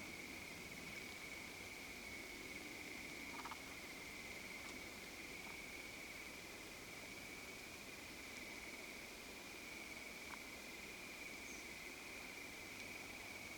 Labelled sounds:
European Pied Flycatcher (Ficedula hypoleuca)
- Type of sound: nocturnal flight call